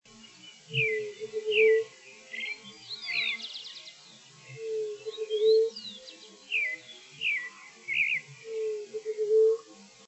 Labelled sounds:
Yungas Dove (Leptotila megalura)
- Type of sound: song
- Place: Paclín, Catamarca, Argentina
- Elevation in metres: 1100
- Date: 2005-11-20 18:00
- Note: Undergrowth of degraded montane forest